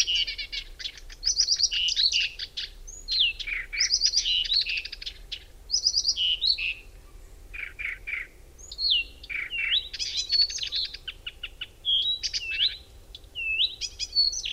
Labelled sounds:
Blyth's Reed Warbler (Acrocephalus dumetorum)